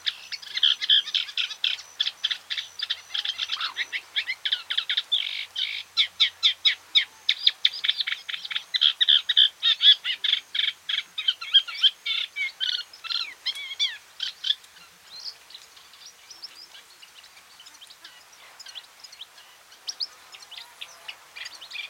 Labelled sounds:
Eurasian Reed Warbler (Acrocephalus scirpaceus)
- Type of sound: song